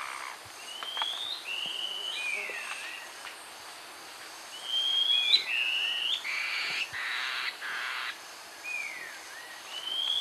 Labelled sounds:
White-throated Antbird (Oneillornis salvini)